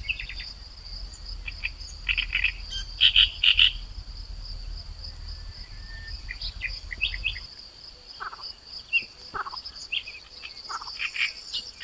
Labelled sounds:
Great Reed Warbler (Acrocephalus arundinaceus)
- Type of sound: song